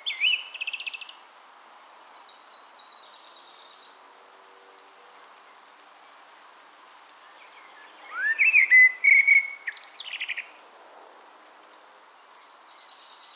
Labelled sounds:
Common Blackbird (Turdus merula)
- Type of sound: song